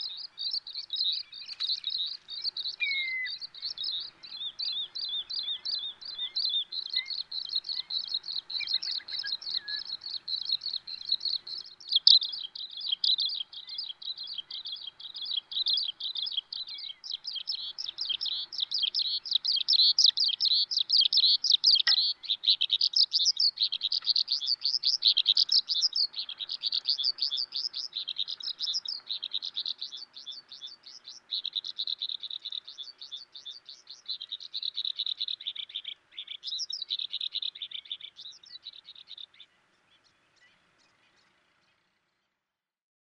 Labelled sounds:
Oriental Skylark (Alauda gulgula)
- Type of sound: song